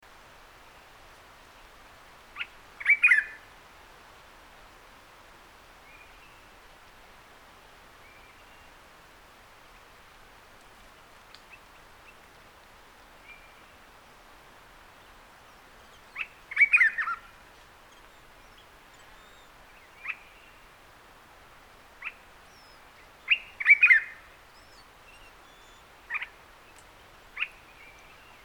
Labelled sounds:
Dark-capped Bulbul (Pycnonotus tricolor)
- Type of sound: song
- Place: Mutinondo Wilderness area, Northern Province, Zambia
- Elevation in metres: 1500
- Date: 2022-09-04 12:00